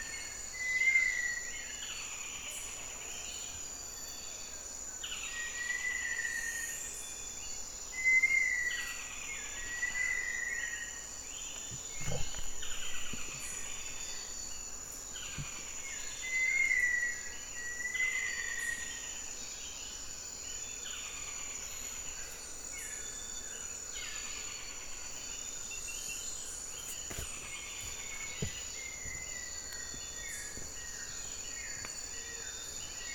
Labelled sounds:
Little Tinamou (Crypturellus soui)
- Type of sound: song